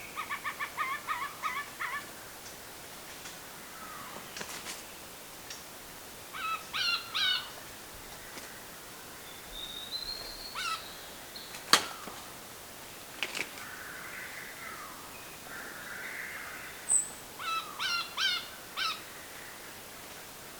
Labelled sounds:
Shelley's Greenbul (Arizelocichla masukuensis)
- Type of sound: call
- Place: Suni camp, Chita Forest, southern Udzungwa Scarp, Tanzania
- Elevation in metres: 1502
- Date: 2019-07-13 18:18